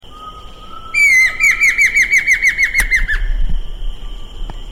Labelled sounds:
Buff-throated Woodcreeper (Xiphorhynchus guttatus)
- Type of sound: song
- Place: Goiânia, Goiás., Brazil
- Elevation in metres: 670
- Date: 2009-08-18 18:15
- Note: Vocalização do macho distante da femea em época de acasalamento